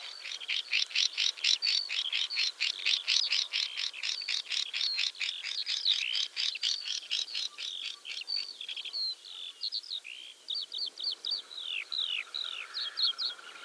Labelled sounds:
Swinhoe's Snipe (Gallinago megala)
- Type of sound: song, display
- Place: Kabansky District, Buryatiya Republits, Russian Federation
- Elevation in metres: 460
- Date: 2019-06-23 05:00